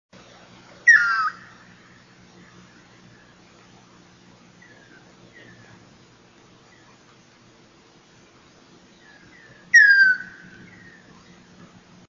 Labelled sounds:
Chestnut-crowned Antpitta (Grallaria ruficapilla)
- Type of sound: call
- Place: Quebrada Shambo, Zona Reservada Laquipampa, Ferrenafe, Lambayeque, Peru
- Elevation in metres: 1400